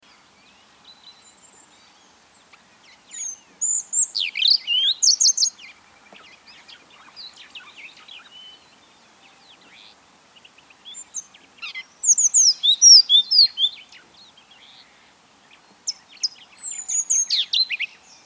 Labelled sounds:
Sabota Lark (Calendulauda sabota)
- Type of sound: song
- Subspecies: sabota
- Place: Polokwane Game Reserve, Polokwane, Limpopo, South Africa
- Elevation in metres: 1300
- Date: 2019-10-30 07:15